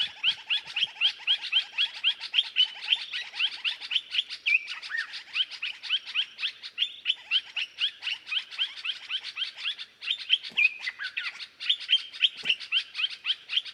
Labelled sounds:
Dark-capped Bulbul (Pycnonotus tricolor)
- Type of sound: call